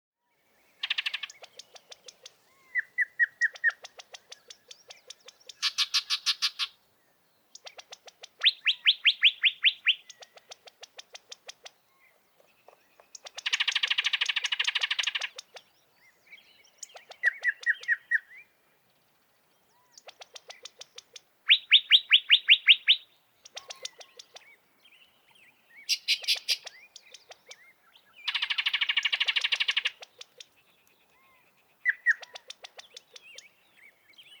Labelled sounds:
Yellow-breasted Chat (Icteria virens)
- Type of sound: song
- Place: Columbia National Wildlife Refuge, United States
- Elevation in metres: 300
- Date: 2016-06-10 05:36
- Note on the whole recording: Excerpted from a long early-June Dawn Chorus at one of the upper marshes of the Columbia National Wildlife Refuge. The same chorus was used as source for XC528028 and XC527961. updated 2020-02-15 ID'd as Yellow-breasted Chat, thanks Bobby Wilcox Found this in an older recording I made near an upper marsh in rocky, arid landscape at the Columbia National Wildlife Refuge near Royal City & Warden, Washington. I want to believe it's a wren of some sort, perhaps Bewick's?